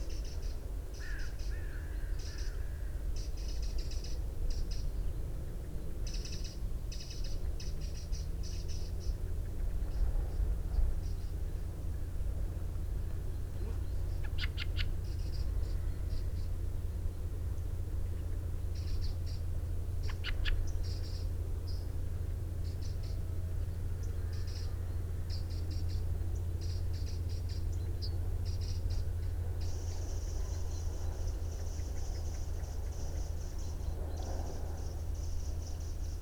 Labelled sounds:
Fieldfare (Turdus pilaris)
- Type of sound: call